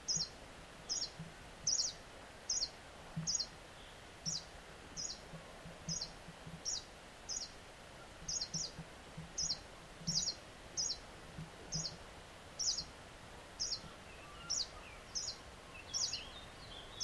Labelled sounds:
Greenish Warbler (Phylloscopus trochiloides)
- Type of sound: alarm call, call
- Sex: female, male
- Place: Hel, pucki, pomorskie, Poland
- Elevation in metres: 0
- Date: 2016-07-03 10:19
- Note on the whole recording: calls of a breeding pair